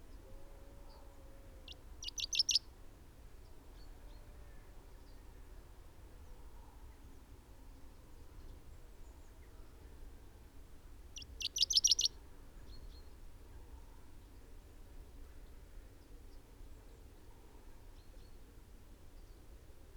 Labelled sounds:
Common Chaffinch (Fringilla coelebs)